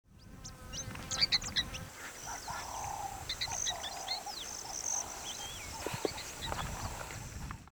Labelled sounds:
Quailfinch (Ortygospiza atricollis)
- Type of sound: call
- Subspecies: muelleri
- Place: Ruma National Park, Kenya
- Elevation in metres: 1200
- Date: 2018-11-13 17:00